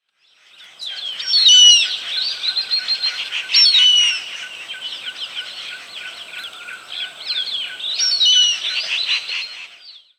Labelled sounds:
Indian Grey Hornbill (Ocyceros birostris)
- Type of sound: call
- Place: Bardia National Park, Bheri, Mid-Western Region, Nepal
- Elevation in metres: 180
- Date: 2016-04-20 16:30